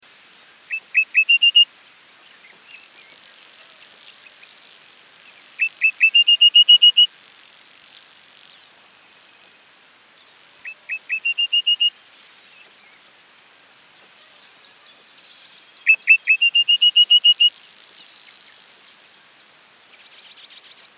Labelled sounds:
African Yellow Warbler (Iduna natalensis)
- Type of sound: song
- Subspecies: massaica
- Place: Arusha National Park, road to Momela Lakes, Arumeru, Arusha Region, Tanzania
- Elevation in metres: 1500
- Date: 2017-11-09 08:57